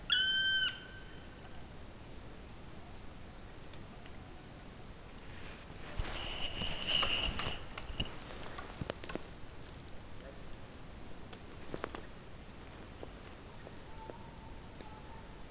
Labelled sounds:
Black Woodpecker (Dryocopus martius)
- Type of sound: call, flight call
- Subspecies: martius
- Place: Faktor-rét (near Nagyvisnyó), Bélapátfalva, Heves County, Hungary
- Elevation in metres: 850
- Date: 2015-03-14 08:58